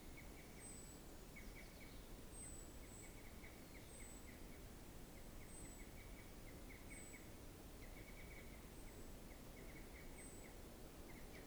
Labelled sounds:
Black Woodpecker (Dryocopus martius)